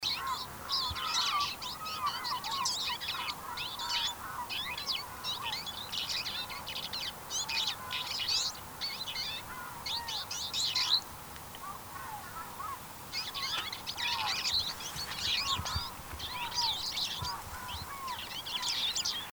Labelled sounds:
Twite (Linaria flavirostris)
- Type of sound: song
- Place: Espoo, Helsinki, Uusimaa, Finland
- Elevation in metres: 80
- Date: 2015-03-15 12:30
- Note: Rubbish dump, two birds sitting on a wire, wintering or on migration